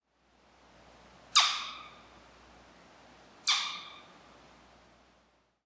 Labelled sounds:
Boreal Owl (Aegolius funereus)
- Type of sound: flight call
- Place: Stor-Bränntjärnmyran, Vindeln Municipality, Västerbottens län, Sweden
- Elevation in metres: 220
- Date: 2021-09-29 04:00